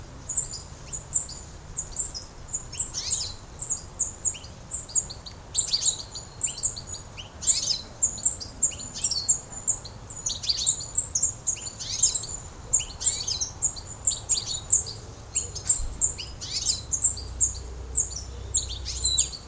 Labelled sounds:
European Goldfinch (Carduelis carduelis)
- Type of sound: alarm call, begging call
- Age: adult, juvenile
- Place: Arrondissement Mechelen (near Puurs-Sint-Amands), Antwerpen, Vlaams Gewest, Belgium
- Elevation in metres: 0
- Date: 2022-08-14 08:23
- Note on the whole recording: Recorded with RecForge II pro on smartphone. Bird was in tree, multiple begging calls, adult sometimes feeding. Feeding seen. Adult bird got startled by something, moved to a nearby tree and started to make an alarm call